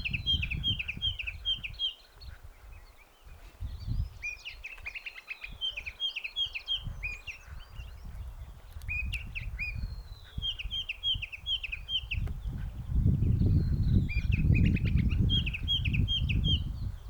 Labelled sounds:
Layard's Warbler (Curruca layardi)
- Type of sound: call
- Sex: male
- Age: adult
- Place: Brandkop Conservancy, Pellisier, Bloemfontein, South Africa
- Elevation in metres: 1500
- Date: 2023-10-14 09:30